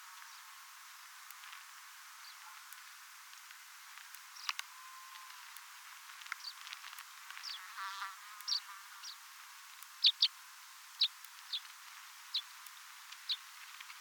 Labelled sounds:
Tawny Pipit (Anthus campestris)
- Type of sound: flight call
- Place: Albussac, Corrèze, Nouvelle-Aquitaine, France
- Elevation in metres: 500
- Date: 2020-09-02 19:15
- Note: Sauf erreur de ma part, cris de contact à la fin